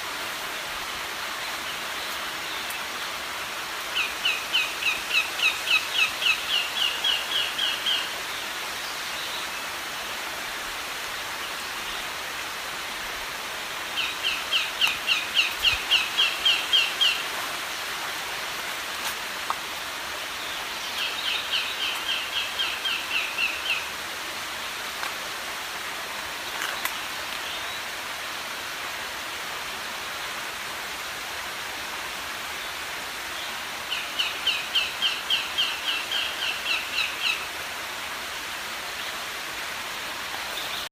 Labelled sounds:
Northern Goshawk (Accipiter gentilis)
- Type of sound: call
- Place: Nevada (near Winnemucca), Humboldt County, Nevada, United States
- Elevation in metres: 2000
- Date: 2016-07-11 09:30